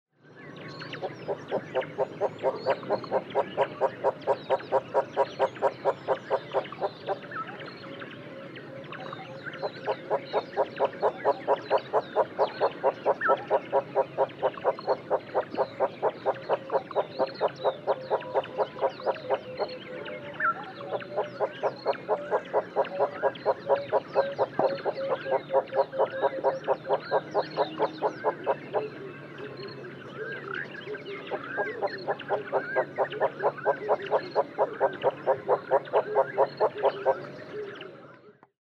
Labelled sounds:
Von der Decken's Hornbill (Tockus deckeni)
- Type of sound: song
- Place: Same - Kisiwani road, Kilimanjaro, Tanzania
- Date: 2019-11-01 06:00